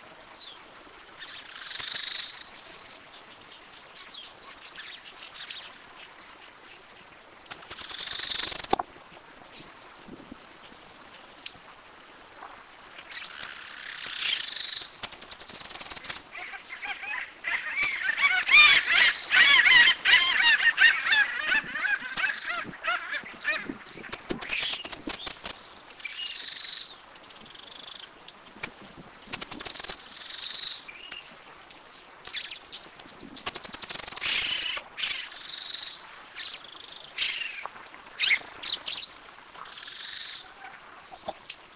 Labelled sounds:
Black-capped Donacobius (Donacobius atricapilla)
- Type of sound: call